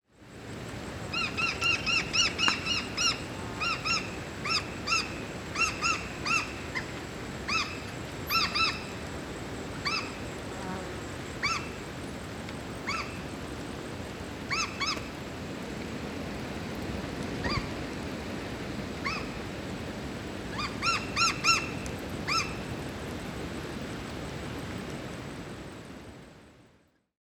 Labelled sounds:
Southern White-crowned Shrike (Eurocephalus anguitimens)
- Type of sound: call
- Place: Northern Tuli Game Reserve, Botswana
- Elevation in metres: 550
- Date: 2023-09-08 18:00